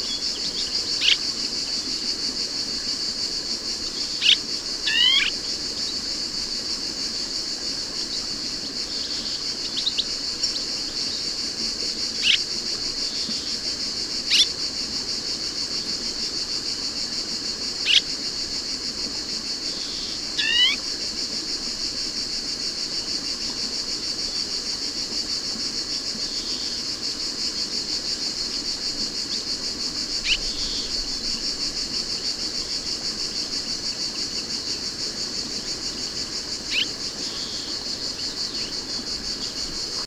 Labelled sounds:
Red-rumped Swallow (Cecropis daurica)
- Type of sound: call